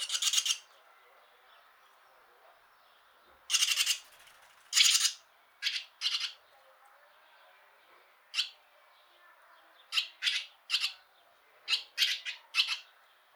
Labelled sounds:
Barn Swallow (Hirundo rustica)
- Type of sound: call